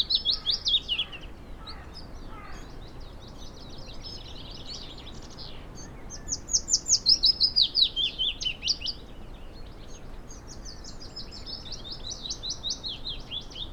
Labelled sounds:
Willow Warbler (Phylloscopus trochilus)
- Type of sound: song